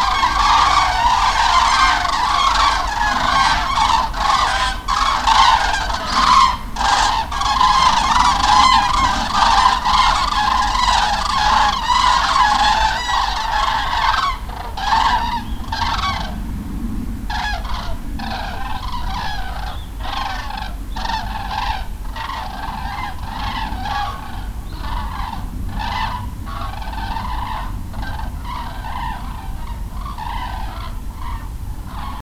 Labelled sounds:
Common Crane (Grus grus)